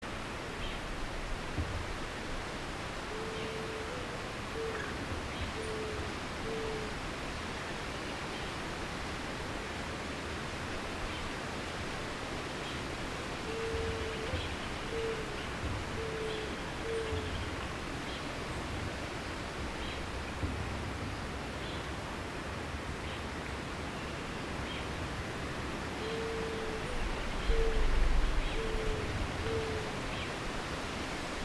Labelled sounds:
Zenaida Dove (Zenaida aurita)
- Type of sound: song
- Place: Puerto Plata, Dominican Republic
- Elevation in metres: 60
- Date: 2015-01-24 15:30